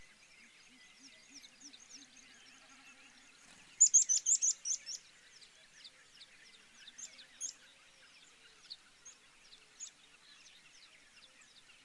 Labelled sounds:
Meadow Pipit (Anthus pratensis)
- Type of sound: call
- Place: Lawki Swamp, Biebrza NP, Gm. Trzcianne, moniecki, podlaskie, Poland
- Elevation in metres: 100
- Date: 2020-06-16 6:15
- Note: swamp, automatic record